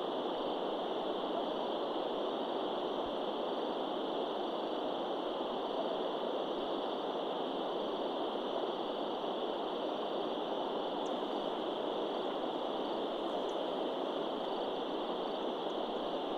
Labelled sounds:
Usambara Eagle-Owl (Bubo vosseleri)
- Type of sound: song